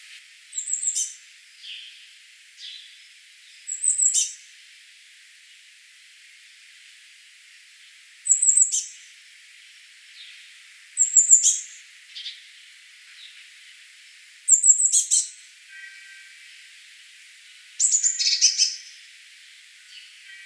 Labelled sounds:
Eurasian Blue Tit (Cyanistes caeruleus)
- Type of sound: call
- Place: Augsburg, Vogelmauer 13, Germany
- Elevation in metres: 480
- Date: 2016-02-07 07:30
- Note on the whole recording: "call & angry alarm" --- in neighbours-gardens